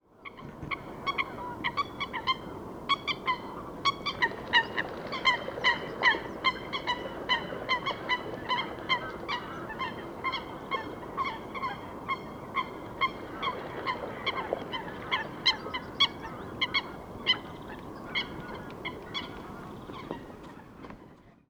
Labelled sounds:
Eurasian Coot (Fulica atra)
- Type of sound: call
- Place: Angarnsjöängen, Vallentuna Municipality, Stockholms län, Sweden
- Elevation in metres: 10
- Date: 2023-04-29 08:30